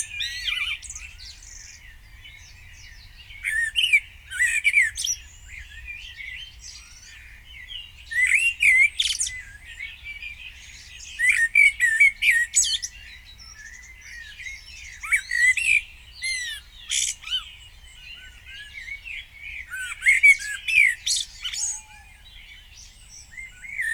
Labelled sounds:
Common Blackbird (Turdus merula)
- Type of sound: song